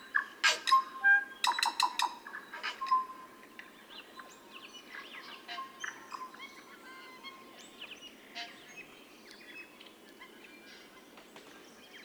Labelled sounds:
Tui (Prosthemadera novaeseelandiae)
- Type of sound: song